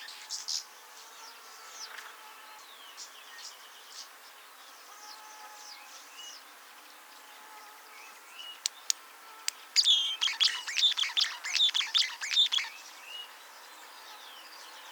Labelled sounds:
Spot-throated Hummingbird (Thaumasius taczanowskii)
- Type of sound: song